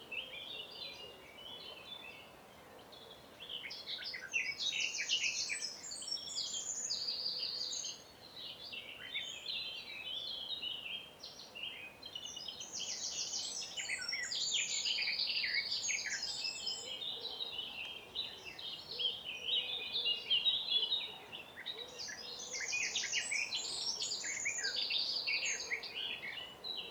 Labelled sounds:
Garden Warbler (Sylvia borin)
- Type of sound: song